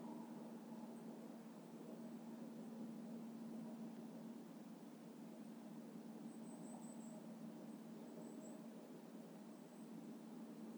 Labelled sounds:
Goldcrest (Regulus regulus)
- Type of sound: call